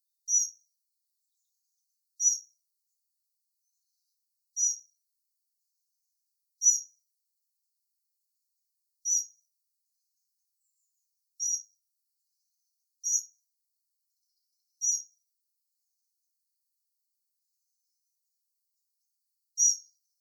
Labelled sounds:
Dunnock (Prunella modularis)
- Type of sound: call